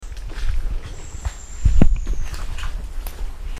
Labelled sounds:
Speckle-chested Piculet (Picumnus steindachneri)
- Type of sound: call or song
- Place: Alto Nieve, east of Abra Patricia, San Martín, Peru
- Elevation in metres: 1900
- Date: 2006-09-23 09:00
- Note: Sorry for the miserable quality! January 2016: reidentified as piculet, possiby Picumnus steindachneri according to Dan Lane